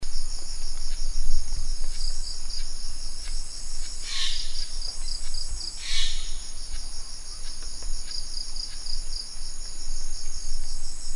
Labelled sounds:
Hair-crested Drongo (Dicrurus hottentottus)
- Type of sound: call
- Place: Palau Batudaka, Togian Islands, nr Taningkola, Indonesia
- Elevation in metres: 30
- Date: 2011-06-20 06:00